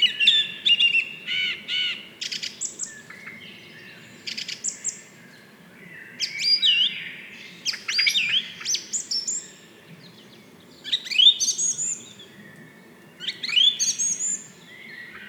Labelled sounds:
Song Thrush (Turdus philomelos)
- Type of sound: song